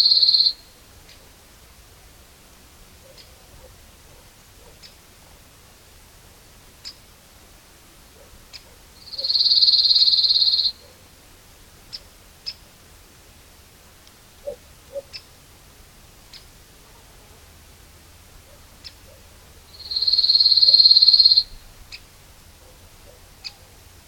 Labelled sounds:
Cirl Bunting (Emberiza cirlus)
- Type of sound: song